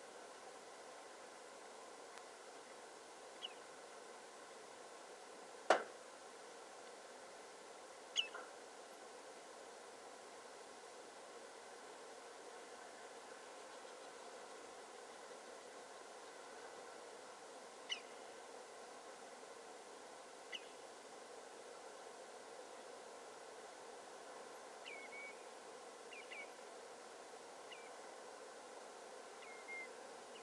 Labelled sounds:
Common Redshank (Tringa totanus)
- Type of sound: nocturnal flight call